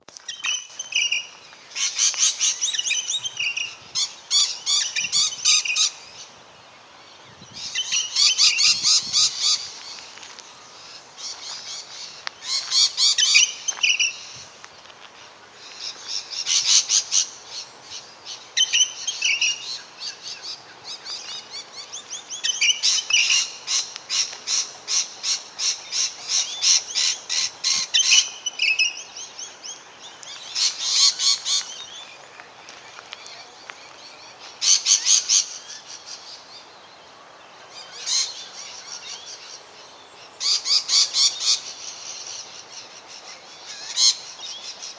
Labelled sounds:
Grey Currawong (Strepera versicolor)
- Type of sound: call
- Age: adult
- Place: Bundoora, Whittlesea City, Victoria, Australia
- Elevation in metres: 90
- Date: 2020-01-29 07:30
- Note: Recording modified with a high pass filter and normalised. The bird was perched on top of a dead tree